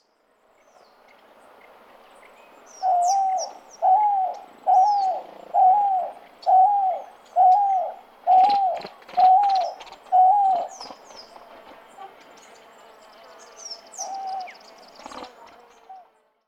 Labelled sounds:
Diamond Dove (Geopelia cuneata)
- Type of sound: song
- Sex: male
- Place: Bowra Station, near Cunnamulla, Queensland, Australia
- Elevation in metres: 200
- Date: 2015-10-14 10:00
- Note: Probable courtship song by male